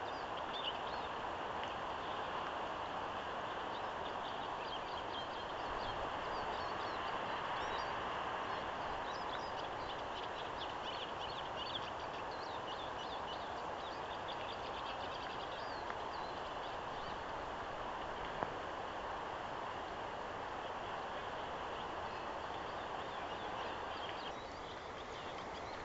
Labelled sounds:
Eurasian Siskin (Spinus spinus)
- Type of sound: song